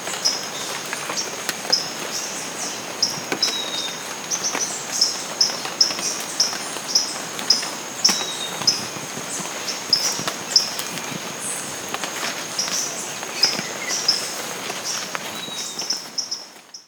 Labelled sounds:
Buff-rumped Warbler (Myiothlypis fulvicauda)
- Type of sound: song